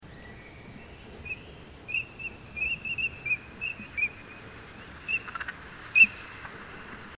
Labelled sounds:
Eurasian Teal (Anas crecca)
- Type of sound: flight call
- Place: Noteć Forest (near Chlebowo), Wielkopolskie Voivodeship, Poland
- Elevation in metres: 70
- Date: 2014-04-01 20:30
- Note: habitat: swampy meadow surrounded by temperate coniferous forest